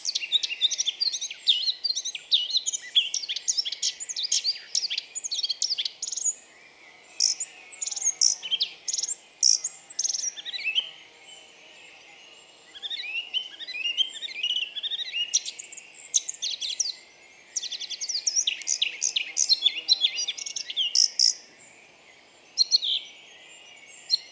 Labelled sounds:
Eurasian Blackcap (Sylvia atricapilla)